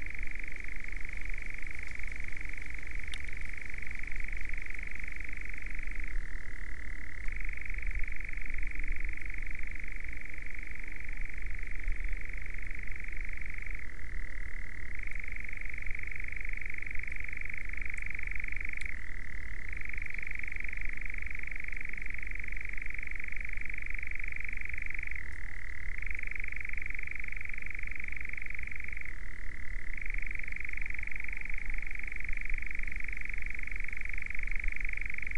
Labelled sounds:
European Nightjar (Caprimulgus europaeus)
- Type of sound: song